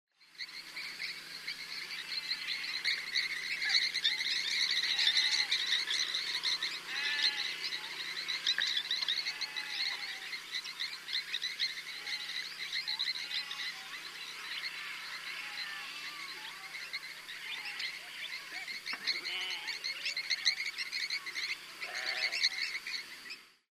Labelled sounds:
Quailfinch (Ortygospiza atricollis)
- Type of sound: call
- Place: Damongo road, Northern, Ghana
- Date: 2022-03-15 15:00
- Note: Calls of a group in flight